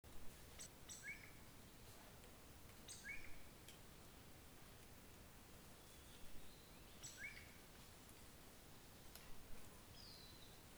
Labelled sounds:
Groove-billed Ani (Crotophaga sulcirostris)
- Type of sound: call
- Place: Loja, Ecuador
- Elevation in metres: 480
- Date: 2014-04-14 10:00